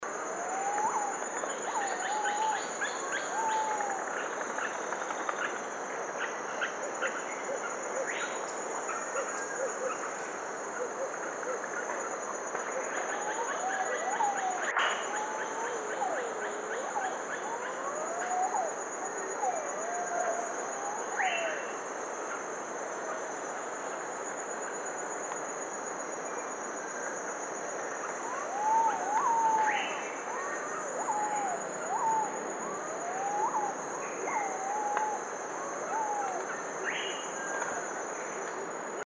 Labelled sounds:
Thick-billed Green Pigeon (Treron curvirostra)
- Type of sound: song
- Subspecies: smicrus
- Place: North Siberut, Kepulauan Mentawai, West Sumatra, Indonesia
- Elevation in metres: 50
- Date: 2019-08-24 06:45